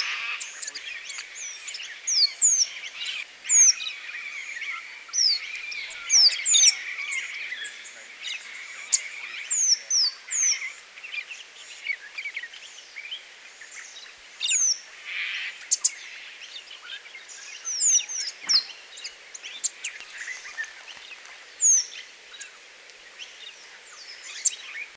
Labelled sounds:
Chestnut-rumped Thornbill (Acanthiza uropygialis)
- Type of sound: song